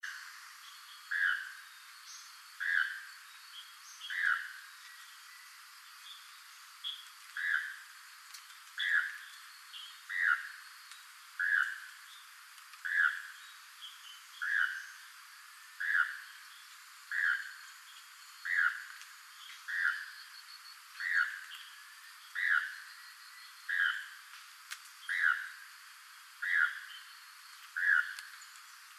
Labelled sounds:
Choco Toucan (Ramphastos brevis)
- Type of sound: song
- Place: Mindo, Pichincha, Ecuador
- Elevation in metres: 1200
- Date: 2015-02-03 10:00